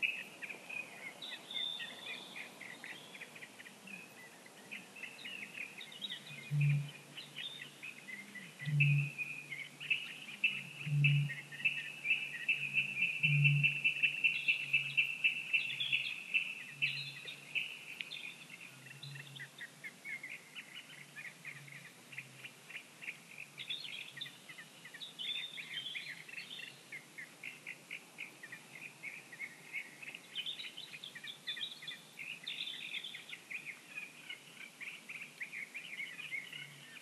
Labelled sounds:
Water Rail (Rallus aquaticus)
- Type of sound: song